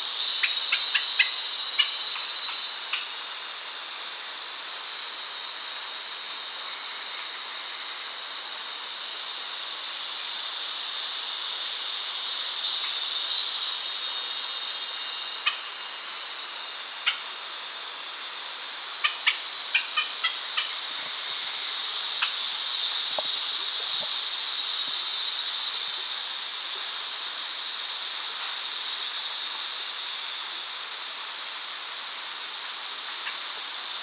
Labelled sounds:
Black-cheeked Ant Tanager (Habia atrimaxillaris)
- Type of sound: call